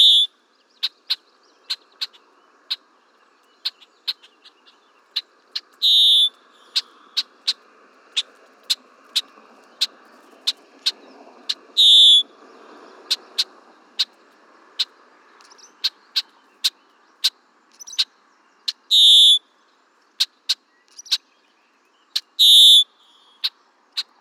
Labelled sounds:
Red-winged Blackbird (Agelaius phoeniceus)